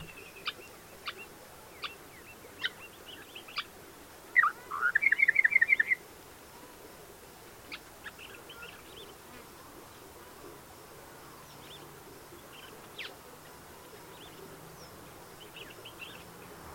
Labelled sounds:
Lesser Swamp Warbler (Acrocephalus gracilirostris)
- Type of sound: song
- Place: Middelburg, Eastern Cape, South Africa
- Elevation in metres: 1200
- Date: 2014-10-14 11:00
- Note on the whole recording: Bird seen feeding in reeds near the surface of the water